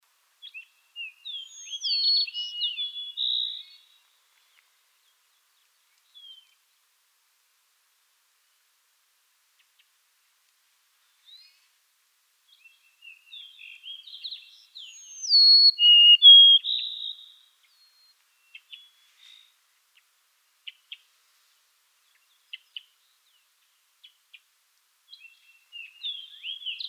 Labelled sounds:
Golden-crowned Sparrow (Zonotrichia atricapilla)
- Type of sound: song
- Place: Morfee Mountain, near Mackenzie, British Columbia, Canada
- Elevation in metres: 1500
- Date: 2014-06-21 08:23